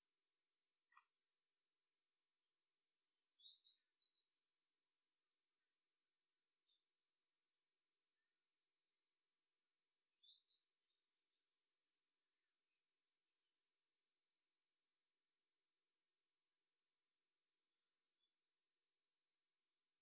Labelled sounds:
Black-streaked Puffbird (Malacoptila fulvogularis)
- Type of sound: call
- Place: Sacramento Alto, La Paz, BO, Bolivia
- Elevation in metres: 2500
- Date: 2023-12-26 08:30